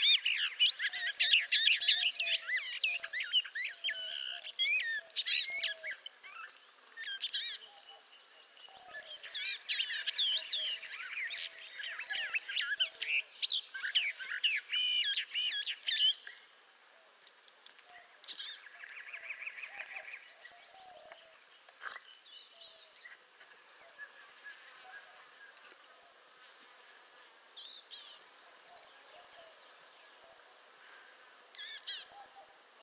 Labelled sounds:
Blue-grey Gnatcatcher (Polioptila caerulea)